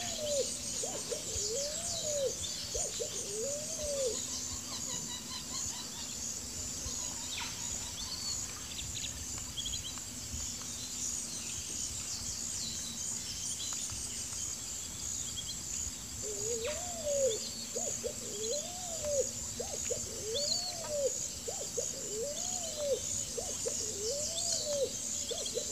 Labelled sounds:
Pale-vented Pigeon (Patagioenas cayennensis)
- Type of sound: song